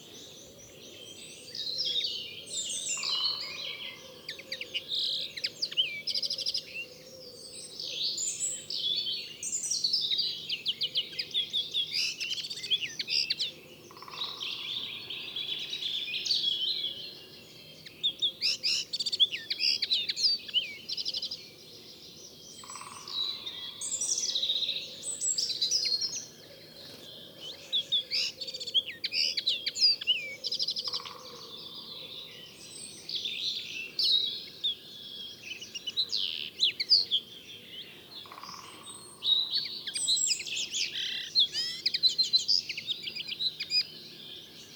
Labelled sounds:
Common Linnet (Linaria cannabina)
- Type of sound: song